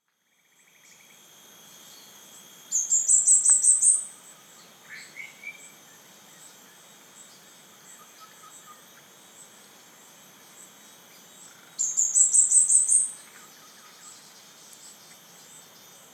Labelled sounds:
Orange-bellied Flowerpecker (Dicaeum trigonostigma)
- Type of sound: song
- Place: Bako National Park, Kuching, Sarawak, Malaysia
- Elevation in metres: 30
- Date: 2011-11-04 10:00